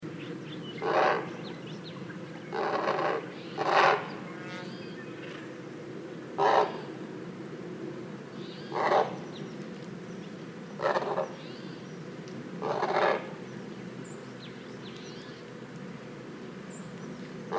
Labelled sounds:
Great Blue Heron (Ardea herodias)
- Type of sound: call
- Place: Bear Valley Rd, Colusa County, California, United States
- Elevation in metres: 380
- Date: 2018-02-08 11:07